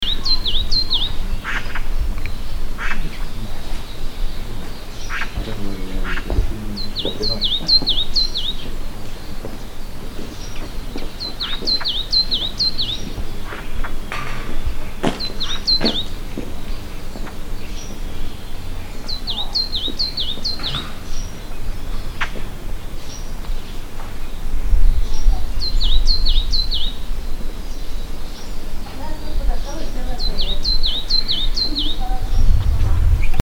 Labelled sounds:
Japanese Tit (Parus minor)
- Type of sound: song
- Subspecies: minor
- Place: Xuanzhong Si (Temple), Jiaocheng, Shanxi Province, China
- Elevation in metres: 1000
- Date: 2012-06-22 07:40